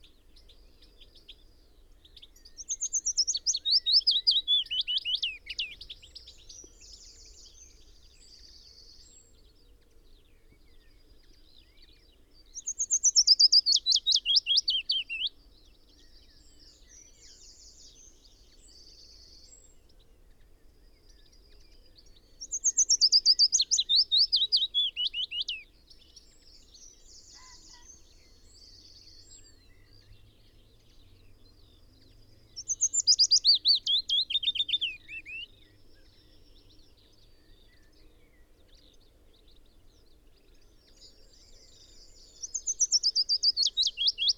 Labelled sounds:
Willow Warbler (Phylloscopus trochilus)
- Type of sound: song
- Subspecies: trochilus
- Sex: male
- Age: adult
- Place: Ryedale District, (near Helperthorpe), North Yorkshire, England, United Kingdom
- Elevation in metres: 80
- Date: 2019-06-23 07:51